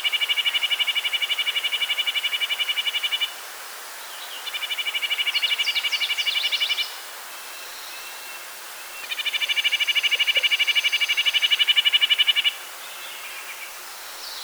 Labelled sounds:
Red-breasted Nuthatch (Sitta canadensis)
- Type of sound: song